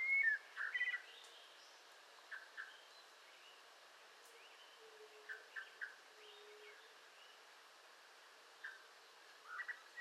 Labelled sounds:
Rufous-backed Thrush (Turdus rufopalliatus)